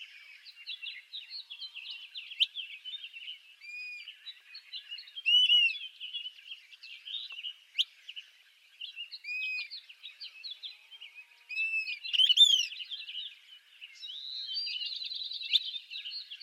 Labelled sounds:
Dusky-capped Flycatcher (Myiarchus tuberculifer)
- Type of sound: dawn song